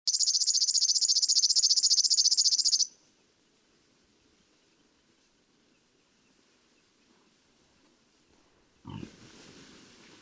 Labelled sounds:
River Warbler (Locustella fluviatilis)
- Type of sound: song
- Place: Ryholm, Västergötland, Sweden
- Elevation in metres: 90
- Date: 2012-06-13 23:24